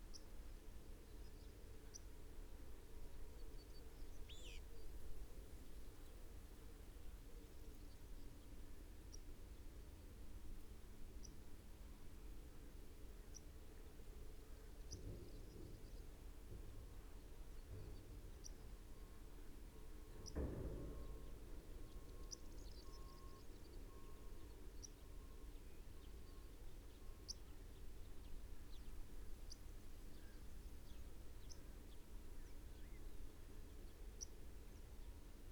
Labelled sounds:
Corn Bunting (Emberiza calandra)
- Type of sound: call